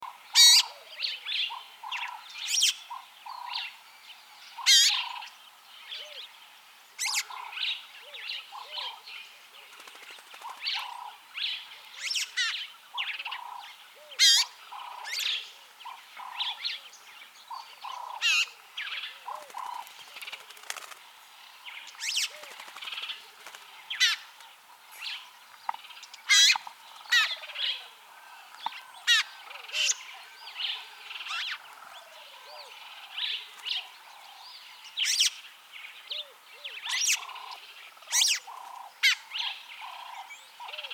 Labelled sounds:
Rufous-tailed Weaver (Histurgops ruficauda)
- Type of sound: call
- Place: Ndutu Safari Lodge, Ngorongoro, Arusha Region, Tanzania
- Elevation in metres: 1600
- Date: 2017-11-03 06:06